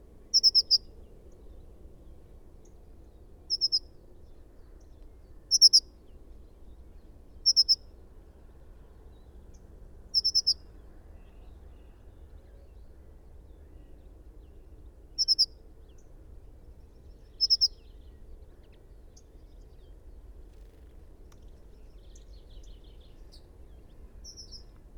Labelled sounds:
Dunnock (Prunella modularis)
- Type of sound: call